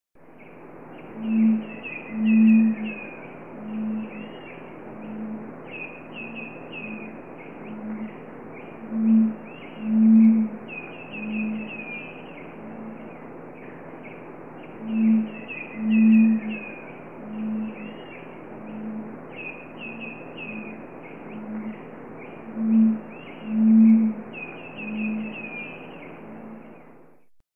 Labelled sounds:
Red-ruffed Fruitcrow (Pyroderus scutatus)
- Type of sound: display songs
- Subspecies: occidentalis
- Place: Risaralda: Ucumarí Regional Park, Colombia
- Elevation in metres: 1800
- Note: Moore et al. 2013: Bird Sounds of Ecuador DVD. 2 males at a lek